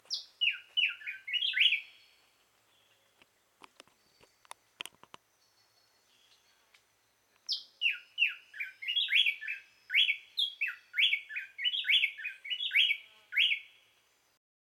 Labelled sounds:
Buff-breasted Wren (Cantorchilus leucotis)
- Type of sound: song
- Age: adult
- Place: Matoury, Arrondissement de Cayenne, French Guiana
- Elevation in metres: 20
- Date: 2022-08-26 08:30